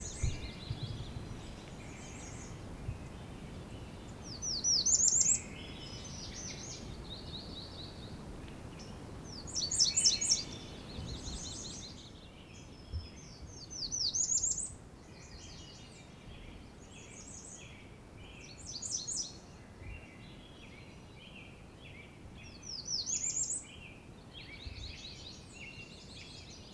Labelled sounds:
American Redstart (Setophaga ruticilla)
- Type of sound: song
- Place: Bowman Lake GNP, Flathead County, Montana, United States
- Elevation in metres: 1200
- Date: 2016-06-16 21:18